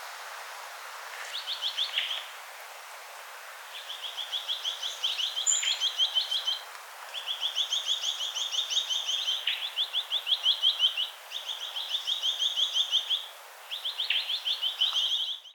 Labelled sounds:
Graceful Honeyeater (Microptilotis gracilis)
- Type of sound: call